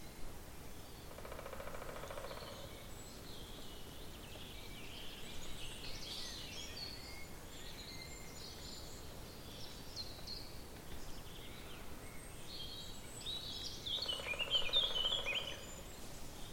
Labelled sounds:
Eurasian Three-toed Woodpecker (Picoides tridactylus)
- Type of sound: drumming
- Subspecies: alpinus
- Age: adult
- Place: Štós, Košice-okolie District, Košice Region, Slovakia
- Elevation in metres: 1000
- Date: 2016-05-04 18:00
- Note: No modification. A pair of Eurasian Three-toed Woodpeckers were moving nearby in the mature spruce forest, and both sexes drummed occasionally (I did not see which one drummed on this recording)